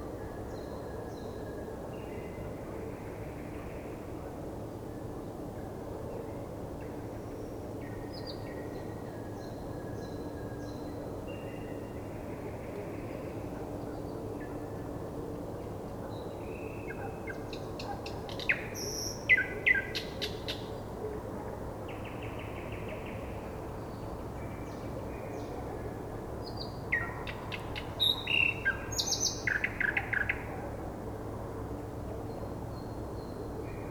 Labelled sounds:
Thrush Nightingale (Luscinia luscinia)
- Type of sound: song